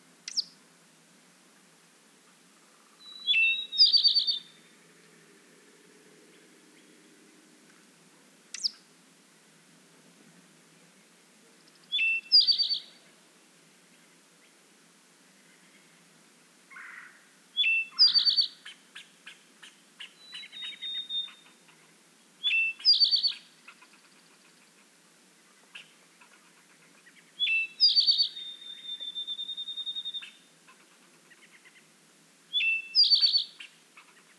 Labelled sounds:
Eastern Towhee (Pipilo erythrophthalmus)